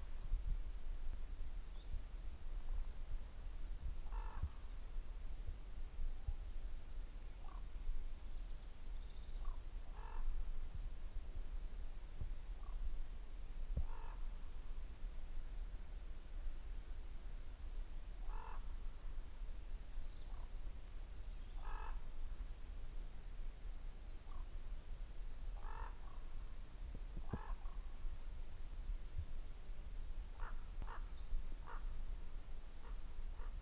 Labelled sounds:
Northern Raven (Corvus corax)
- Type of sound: call